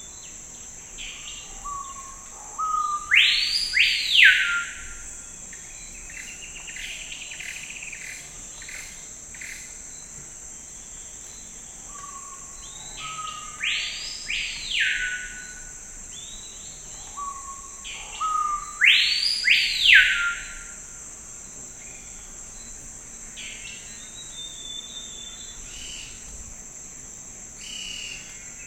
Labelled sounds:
Screaming Piha (Lipaugus vociferans)
- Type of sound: song